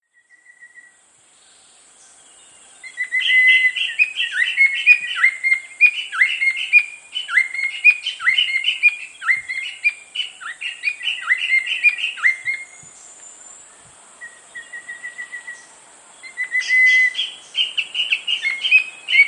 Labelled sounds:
Rusty-breasted Wren-Babbler (Gypsophila rufipectus)
- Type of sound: song
- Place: Sumatra, Kabupaten Dairi, Sumatera Utara, Indonesia
- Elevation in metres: 1700
- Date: 2019-09-15 10:30